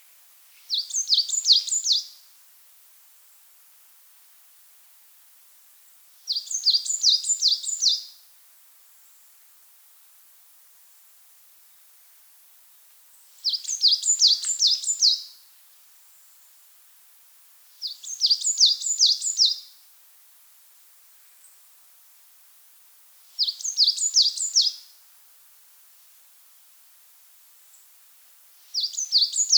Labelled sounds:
Coal Tit (Periparus ater)